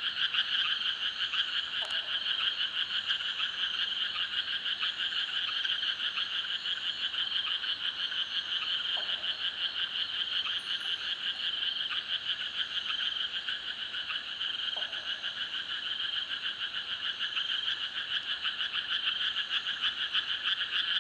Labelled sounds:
Broad-palmed Frog (Litoria latopalmata)
- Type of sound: advertisement call